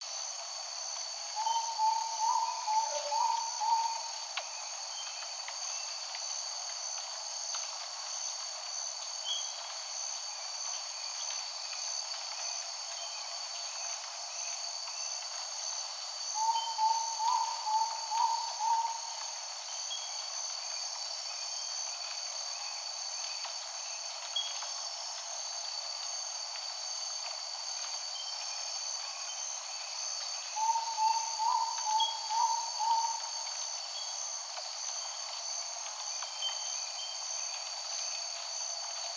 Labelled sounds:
Spotted Antpitta (Hylopezus macularius)
- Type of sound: song
- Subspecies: macularius
- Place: Camp Bonaventure, French Guiana
- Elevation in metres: 60
- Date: 2023-05-20 07:00